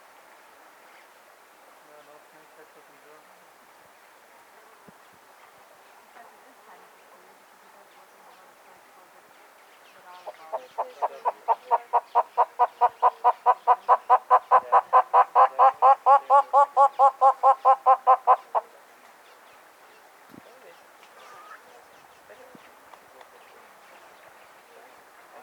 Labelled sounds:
Von der Decken's Hornbill (Tockus deckeni)
- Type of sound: song